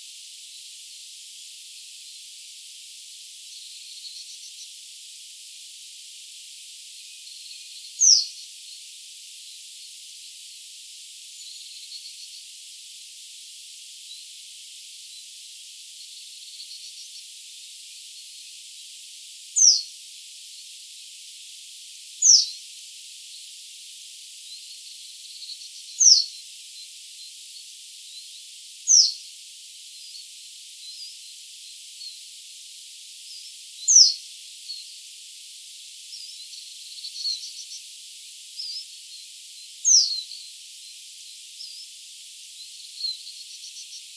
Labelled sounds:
Common Reed Bunting (Emberiza schoeniclus)
- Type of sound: call